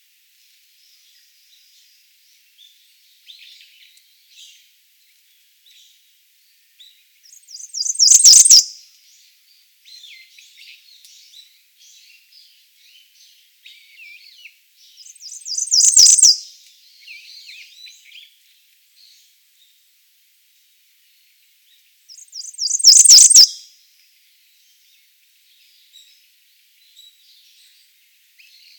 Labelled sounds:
Ijima's Leaf Warbler (Phylloscopus ijimae)